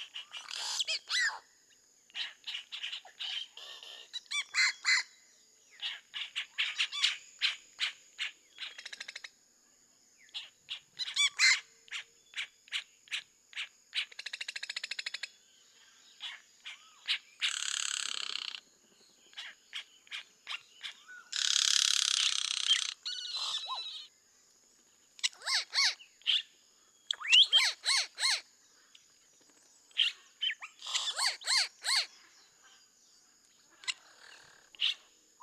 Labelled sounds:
Yellow-rumped Cacique (Cacicus cela)